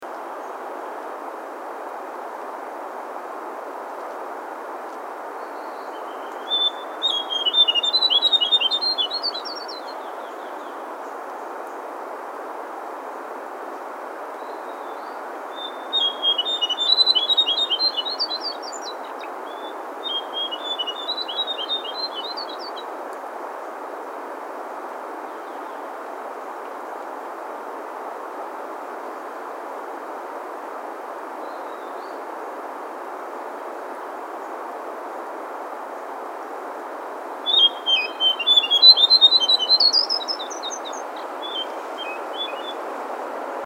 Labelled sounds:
Rusty-bellied Shortwing (Brachypteryx hyperythra)
- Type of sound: song
- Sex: male
- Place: Mishmi Hills, above Hunli (2), Arunachal Pradesh, India
- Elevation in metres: 2300
- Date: 2013-04-08 14:11
- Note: This is the full song given in response to playback. In dense bamboo and brush. Different bird to that on XC156818